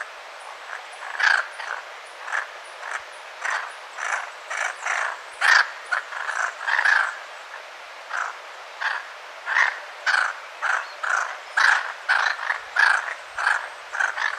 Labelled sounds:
Blue-banded Toucanet (Aulacorhynchus coeruleicinctis)
- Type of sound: song